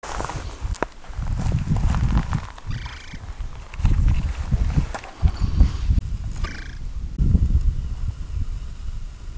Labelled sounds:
Pallid Harrier (Circus macrourus)
- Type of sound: flight call
- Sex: male
- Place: Ayteke Bi District, Aktobe, Kazakhstan
- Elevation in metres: 190
- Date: 2014-04-28 16:30